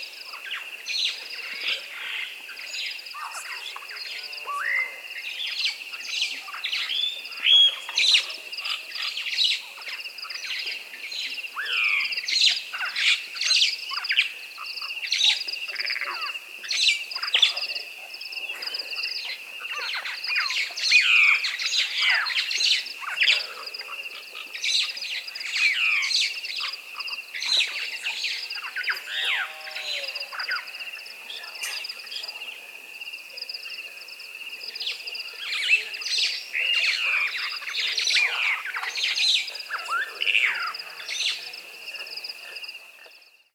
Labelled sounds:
Rüppell's Starling (Lamprotornis purpuroptera)
- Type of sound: song